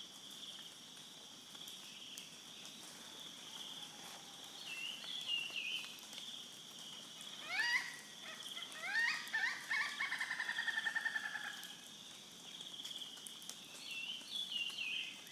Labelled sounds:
Malabar Pied Hornbill (Anthracoceros coronatus)
- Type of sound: call